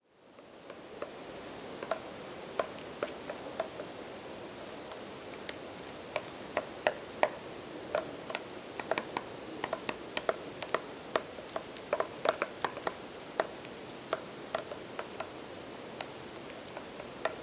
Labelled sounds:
Eurasian Three-toed Woodpecker (Picoides tridactylus)
- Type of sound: wood knocking
- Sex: female, male
- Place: Sippola, Kouvola, Kymenlaakso, Finland
- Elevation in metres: 50
- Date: 2021-03-21 07:30
- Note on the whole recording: a pair in the same old spruce